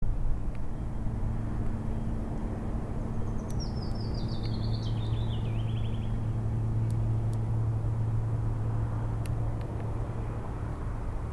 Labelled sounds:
Willow Warbler (Phylloscopus trochilus)
- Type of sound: song
- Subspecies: yakutensis
- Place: Noyabrsk, Gorod Noyabr'sk, Yamalo-Nenetskiy, Russian Federation
- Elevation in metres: 90
- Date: 2018-06-04 08:00